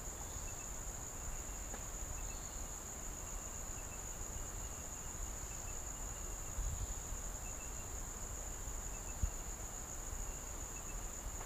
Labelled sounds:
Lemon Dove (Columba larvata)
- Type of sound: song